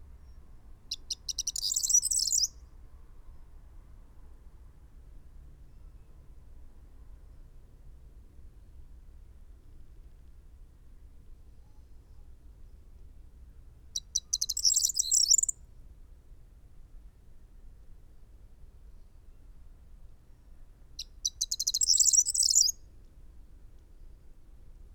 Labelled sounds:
Corn Bunting (Emberiza calandra)
- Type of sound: call